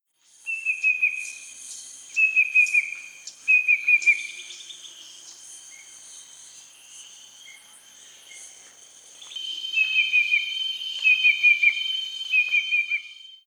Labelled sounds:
Banded Bay Cuckoo (Cacomantis sonneratii)
- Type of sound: song
- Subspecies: malayanus
- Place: Taman Negara National Park, Malaysia
- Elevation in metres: 110
- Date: 1988-02-19 09:30